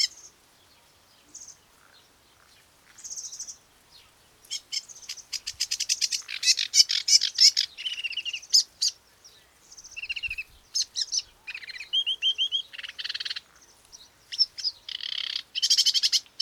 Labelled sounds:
Sedge Warbler (Acrocephalus schoenobaenus)
- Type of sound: song